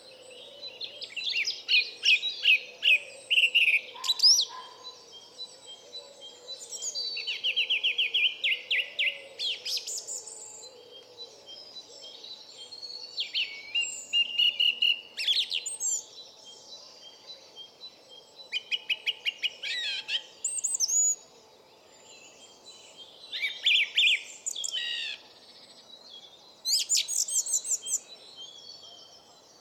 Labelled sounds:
Song Thrush (Turdus philomelos)
- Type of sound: song